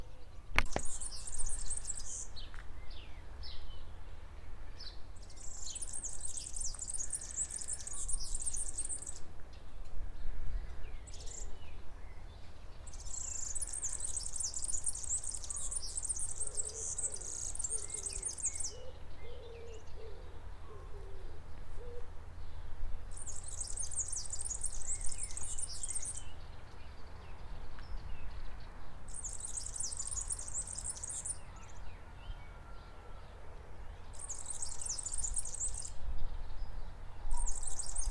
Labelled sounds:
European Serin (Serinus serinus)
- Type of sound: song
- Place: Tarragonès (near Cambrils), Tarragona, Catalunya, Spain
- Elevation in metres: 30
- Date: 2020-05-08 10:00